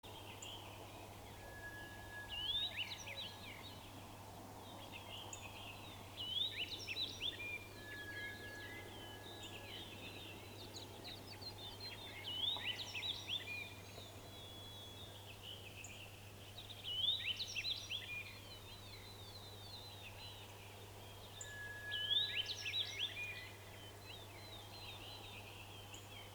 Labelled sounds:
Rustic Bunting (Emberiza rustica)
- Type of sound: song
- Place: Surgutsky District, Khanty-Mansiyskiy avtonomnyy okrug, Russian Federation
- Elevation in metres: 60
- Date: 2018-05-29 03:00